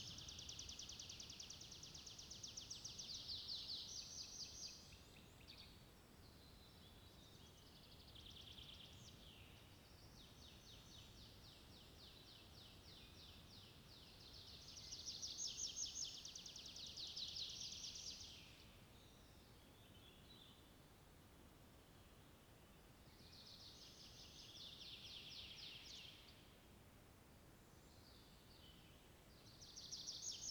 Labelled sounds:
Tree Pipit (Anthus trivialis)
- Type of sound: song